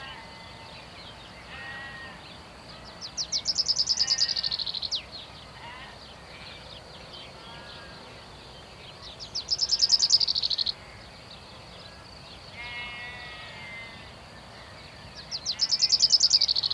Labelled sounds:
Tree Pipit (Anthus trivialis)
- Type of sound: song